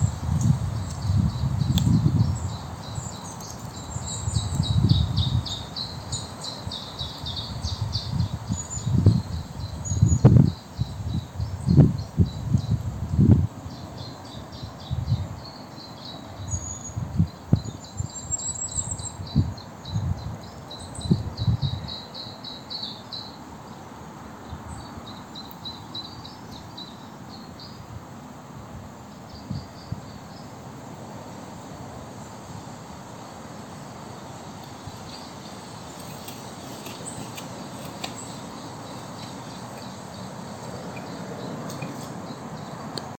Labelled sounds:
Iberian Chiffchaff (Phylloscopus ibericus)
- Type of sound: song